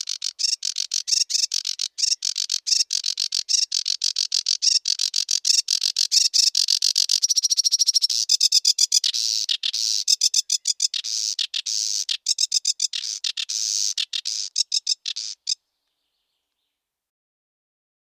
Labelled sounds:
Sedge Warbler (Acrocephalus schoenobaenus)
- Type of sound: song